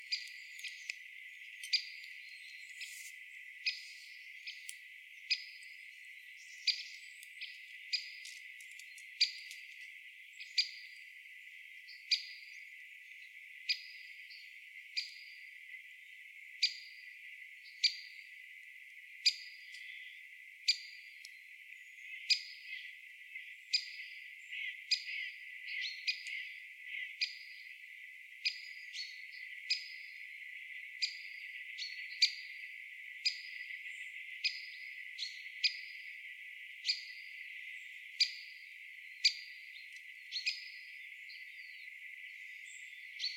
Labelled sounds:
Great Spotted Woodpecker (Dendrocopos major)
- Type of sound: alarm call
- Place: Bobingen / Schwettinger -in Bayern, Germany
- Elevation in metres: 516
- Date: 2018-10-16